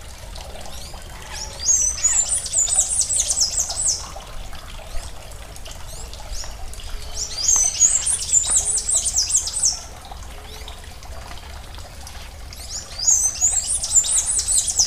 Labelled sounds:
Palm Tanager (Thraupis palmarum)
- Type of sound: song